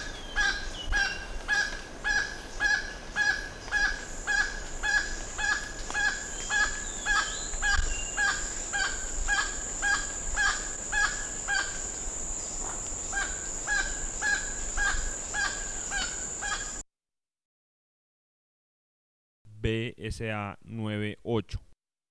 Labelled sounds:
Crimson-rumped Toucanet (Aulacorhynchus haematopygus)
- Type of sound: song